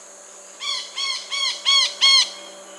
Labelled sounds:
Long-tailed Parakeet (Psittacula longicauda)
- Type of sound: call
- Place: Kranji Marshes, Singapore
- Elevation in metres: 10
- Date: 2020-04-06 09:32
- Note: One juvneile calling from a perch